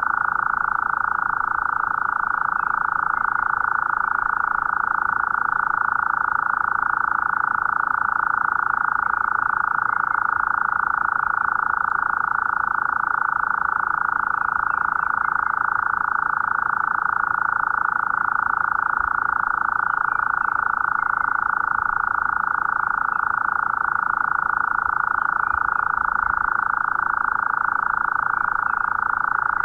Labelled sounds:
Rufous-cheeked Nightjar (Caprimulgus rufigena)
- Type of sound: song